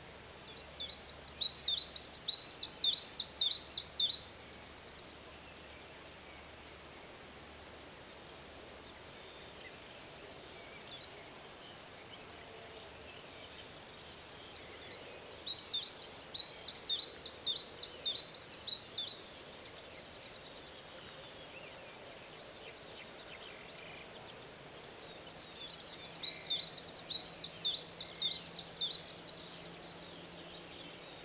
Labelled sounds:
Common Chiffchaff (Phylloscopus collybita)
- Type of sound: song